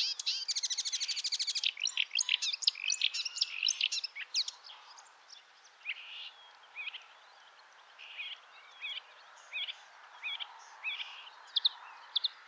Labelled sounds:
Marsh Warbler (Acrocephalus palustris)
- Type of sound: song